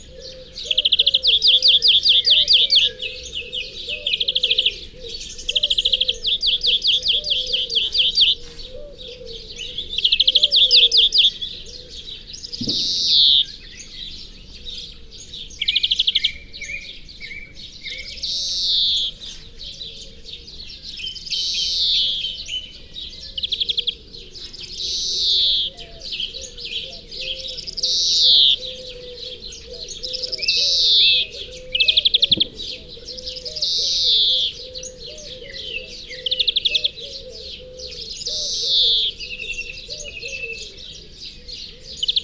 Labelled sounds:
European Greenfinch (Chloris chloris)